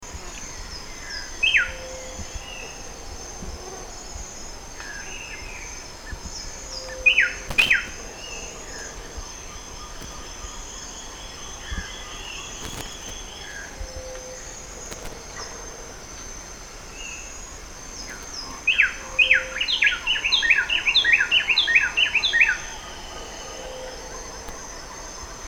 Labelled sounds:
Buff-breasted Wren (Cantorchilus leucotis)
- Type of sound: call, song
- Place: Parauapebas, Parauapebas, Pará, Brazil
- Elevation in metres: 170
- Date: 2015-02-09 08:00